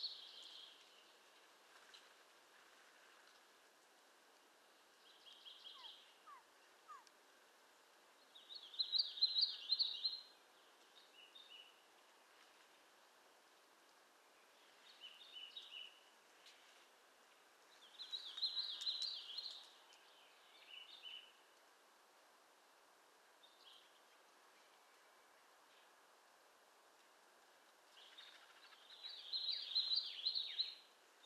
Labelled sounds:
Painted Whitestart (Myioborus pictus)
- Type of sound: song